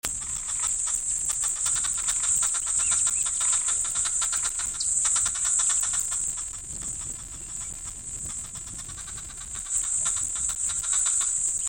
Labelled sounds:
Violet Wood Hoopoe (Phoeniculus damarensis)
- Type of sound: alarm call
- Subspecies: damarensis
- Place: Erongo, Namibia
- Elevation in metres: 1200
- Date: 2009-11-14 09:08